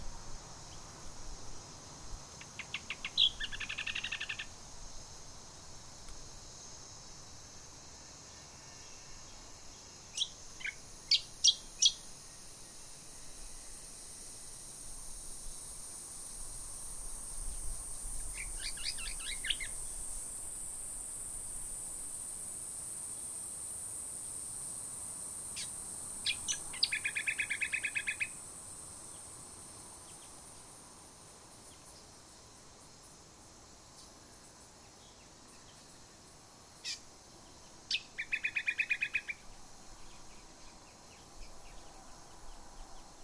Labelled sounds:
Brown Honeyeater (Lichmera indistincta)
- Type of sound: song
- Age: adult
- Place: Mount Molloy, Mareeba Shire, Queensland, Australia
- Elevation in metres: 400
- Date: 2020-03-04 14:00
- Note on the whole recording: Amplification applied. Recorded next to the hide at Abattoir Swamp. The bird was in a bush